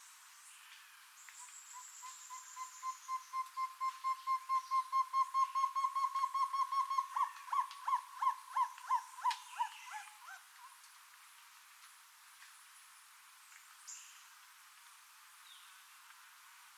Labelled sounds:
Short-tailed Antthrush (Chamaeza campanisona)
- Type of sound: song
- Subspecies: punctigula
- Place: Zamora, Zamora, Zamora-Chinchipe, Ecuador
- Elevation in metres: 1200
- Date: 2015-01-02 09:30